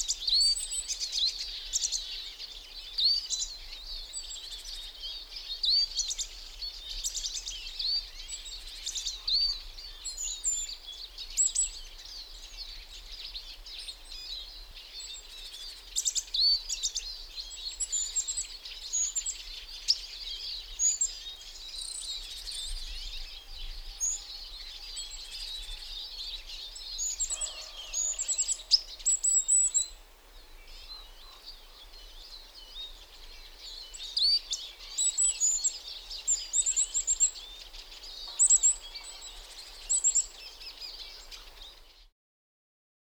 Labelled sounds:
Coal Tit (Periparus ater)
- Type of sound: call